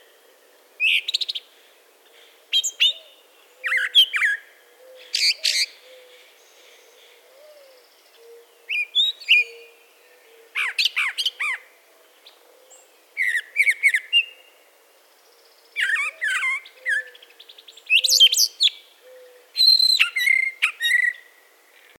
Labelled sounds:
Brown Thrasher (Toxostoma rufum)
- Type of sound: song